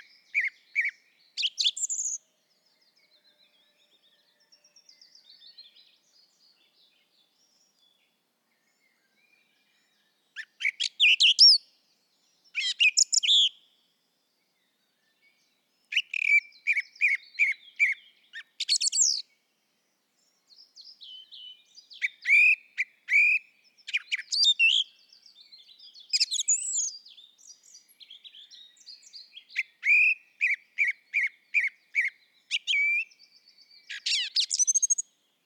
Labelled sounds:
Song Thrush (Turdus philomelos)
- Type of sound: song